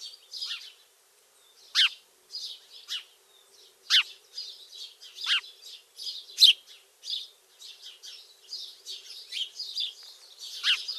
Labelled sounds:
House Sparrow (Passer domesticus)